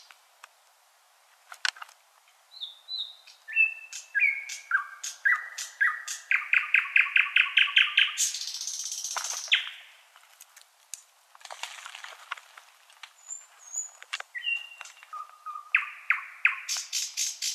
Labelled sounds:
Thrush Nightingale (Luscinia luscinia)
- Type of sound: song